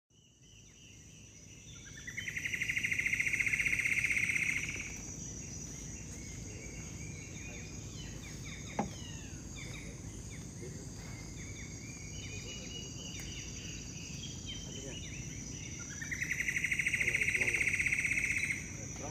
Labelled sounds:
Plumbeous Antbird (Myrmelastes hyperythrus)
- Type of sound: song
- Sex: male
- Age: adult
- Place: Puerto Nariño, Amazonas, Colombia
- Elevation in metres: 70
- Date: 2022-05-10 07:00